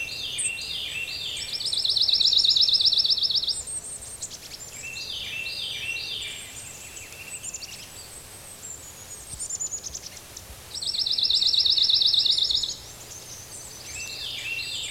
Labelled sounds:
Pine Warbler (Setophaga pinus)
- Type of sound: song